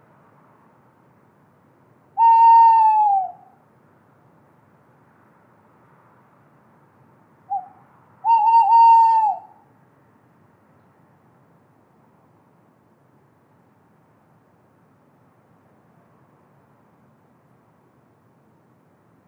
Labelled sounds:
Tawny Owl (Strix aluco)